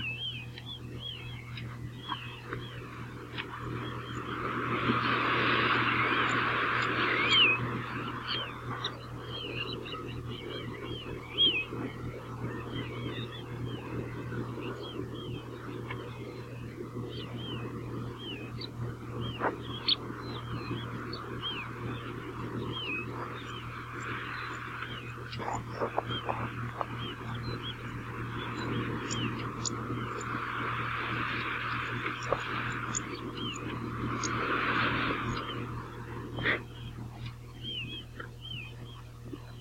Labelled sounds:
Socotra Cisticola (Cisticola haesitatus)
- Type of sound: song